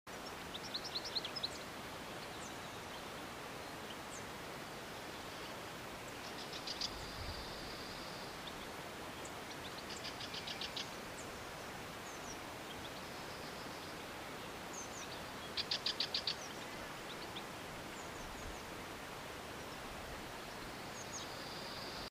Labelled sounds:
Sardinian Warbler (Curruca melanocephala)
- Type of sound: call
- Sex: male
- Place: cerca del pantano de la minilla, sevilla, andalucía, Spain
- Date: 2015-06-05